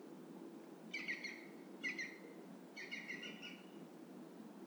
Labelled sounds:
European Green Woodpecker (Picus viridis)
- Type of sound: call
- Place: Bobingen / Schwettinger -in Bayern, Germany
- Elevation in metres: 516
- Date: 2018-11-19